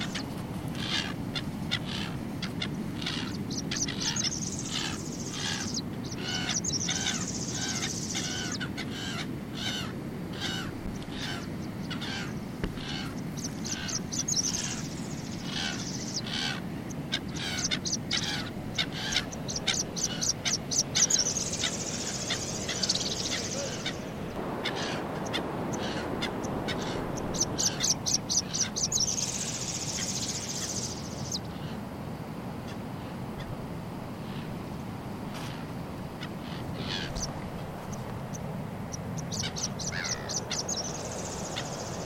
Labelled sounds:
Peruvian Pipit (Anthus peruvianus)
- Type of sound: song